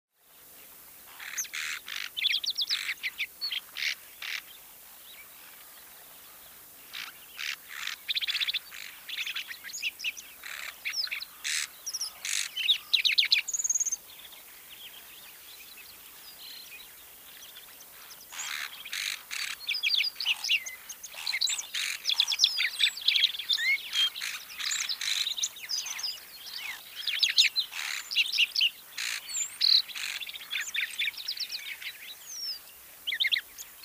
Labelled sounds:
Lark Sparrow (Chondestes grammacus)
- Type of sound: call, song
- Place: Panoche Rd, (near Paicines), San Benito County, California, United States
- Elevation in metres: 280
- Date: 2017-01-25 12:39
- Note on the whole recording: mostly song